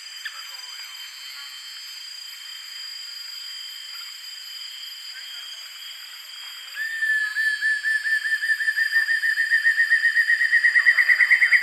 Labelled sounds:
Black-and-yellow Broadbill (Eurylaimus ochromalus)